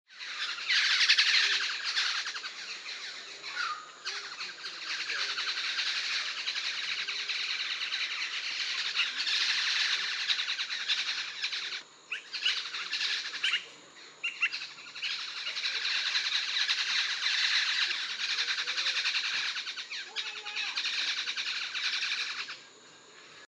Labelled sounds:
Orange-billed Babbler (Argya rufescens)
- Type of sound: call
- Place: Kitulgala village area, Sri Lanka
- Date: 2016-03-21 9:00